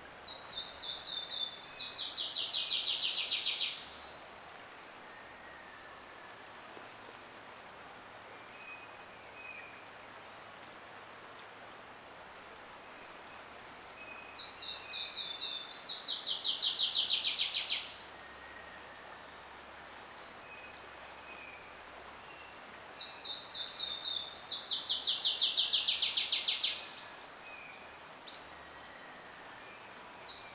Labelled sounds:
Buff-rumped Warbler (Myiothlypis fulvicauda)
- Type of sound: song